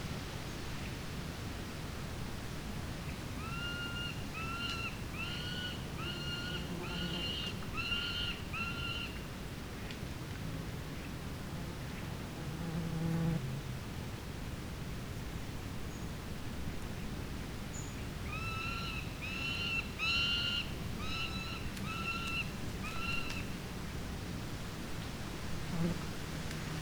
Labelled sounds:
Peregrine Falcon (Falco peregrinus)
- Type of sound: begging call